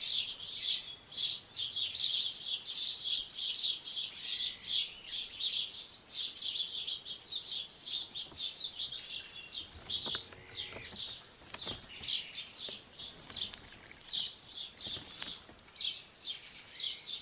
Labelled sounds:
House Sparrow (Passer domesticus)